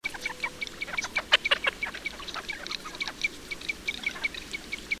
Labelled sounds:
Eurasian Teal (Anas crecca)
- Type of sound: song
- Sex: female, male
- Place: Nowy Złaków, Łowicz County, Łódź Voivodeship, Poland
- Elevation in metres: 80
- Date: 2014-04-13 17:00
- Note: Male flowing female